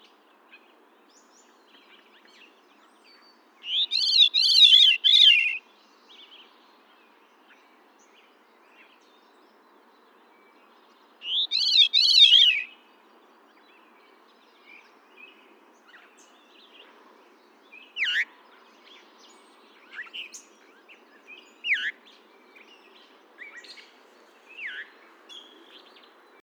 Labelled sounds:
Veery (Catharus fuscescens)